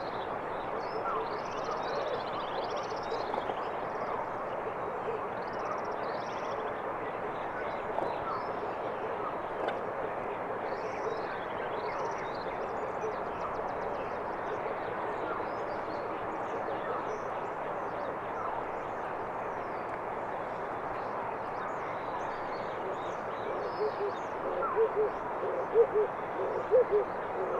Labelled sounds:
Red-eyed Dove (Streptopelia semitorquata)
- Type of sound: song